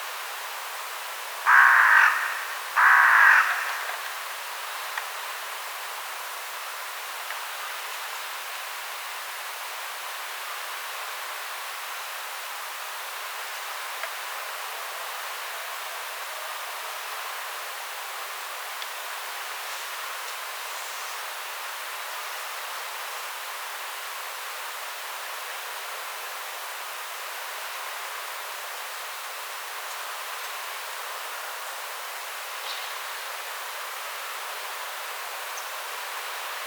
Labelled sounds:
Carrion Crow (Corvus corone)
- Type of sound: call
- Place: Baikal Ringing Station, Tankhoy, Irkutsk, Russian Federation
- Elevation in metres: 440
- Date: 2018-05-19 16:31